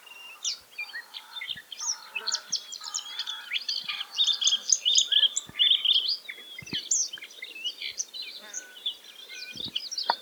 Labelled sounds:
Marsh Warbler (Acrocephalus palustris)
- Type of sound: song
- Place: Ventersdorp, Southern DC, North West, South Africa
- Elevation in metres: 1500
- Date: 2019-03-14 07:00
- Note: Calling from thicket